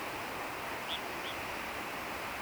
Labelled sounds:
Kentish Plover (Charadrius alexandrinus)
- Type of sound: call, nocturnal flight call
- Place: Arrondissement d'Arles (near Arles), Bouches-du-Rhone, Provence-Alpes-Côte d'Azur, France
- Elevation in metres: 0
- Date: 2022-04-08 05:00